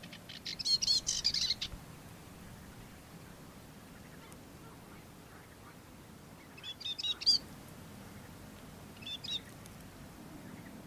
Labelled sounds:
Sykes's Warbler (Iduna rama)
- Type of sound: song